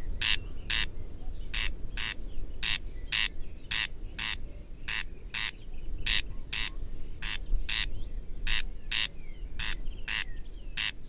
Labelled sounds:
Corn Crake (Crex crex)
- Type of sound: song